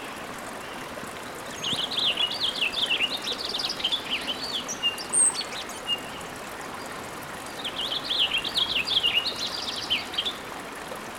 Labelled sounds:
Cassin's Finch (Haemorhous cassinii)
- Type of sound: song